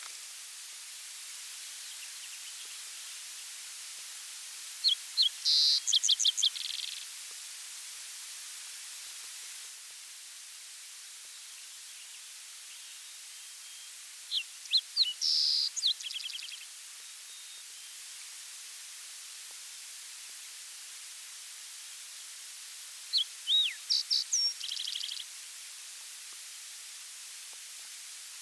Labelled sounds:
Green-tailed Towhee (Pipilo chlorurus)
- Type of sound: song